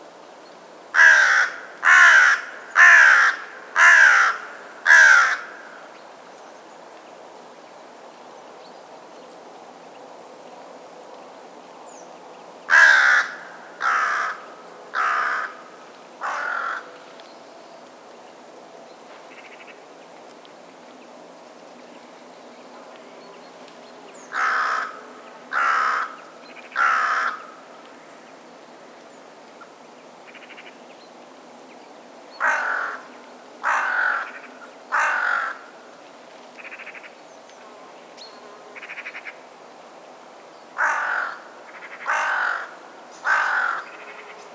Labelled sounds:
Carrion Crow (Corvus corone)
- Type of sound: alarm call